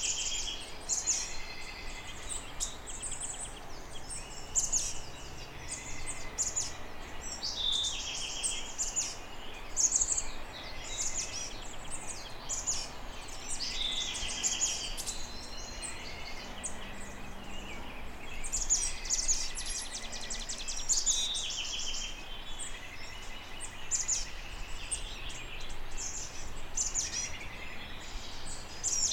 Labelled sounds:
Chestnut-backed Chickadee (Poecile rufescens)
- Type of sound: call